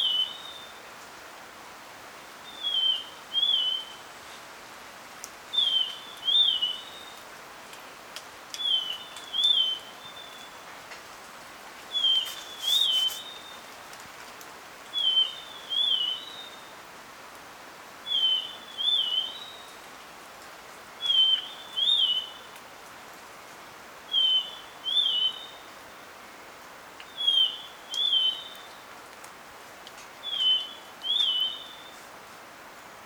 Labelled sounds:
Grey-streaked Honeyeater (Ptiloprora perstriata)